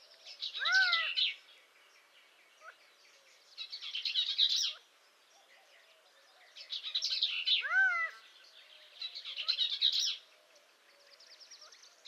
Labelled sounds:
Bell's Vireo (Vireo bellii)
- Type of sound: song